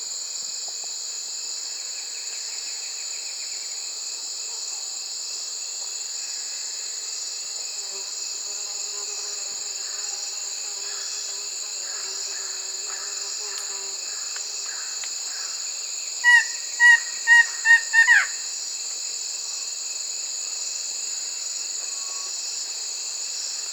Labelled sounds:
Mouse-colored Antshrike (Thamnophilus murinus)
- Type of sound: song